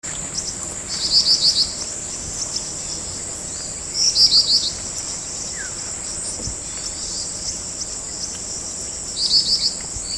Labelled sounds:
Black-winged Flycatcher-shrike (Hemipus hirundinaceus)
- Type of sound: song
- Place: Lower Kinabatangan River, Sabah, Borneo, Malaysia
- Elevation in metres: 10
- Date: 2009-08-07
- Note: In open canopy along the river